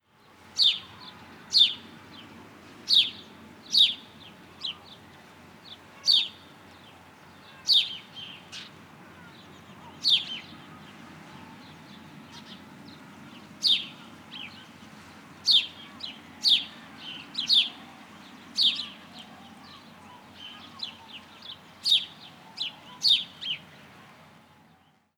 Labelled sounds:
House Sparrow (Passer domesticus)
- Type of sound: call
- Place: Marseille, Bouches-du-Rhône, Provence-Alpes-Côte d'Azur, France
- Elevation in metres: 10
- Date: 2015-04-25 08:30